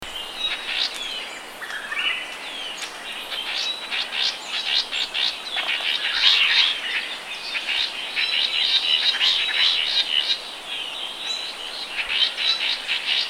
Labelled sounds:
Cape Batis (Batis capensis)
- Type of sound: call
- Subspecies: sola
- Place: Chowo Forest patch, Nyika NP, Zambia
- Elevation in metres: 2200
- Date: 2015-12-01 07:48
- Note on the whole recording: Three birds interacting in low vegetation inside the forest patch. Sometimes considered to be a separate species, Malawi Batis. Same birds as on XC311996